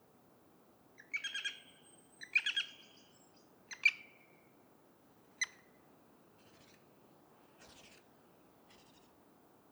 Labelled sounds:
Grey-headed Woodpecker (Picus canus)
- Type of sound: flight call
- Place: Vindeln, Vindeln Municipality, Västerbottens län, Sweden
- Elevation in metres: 170
- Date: 2019-03-13 07:30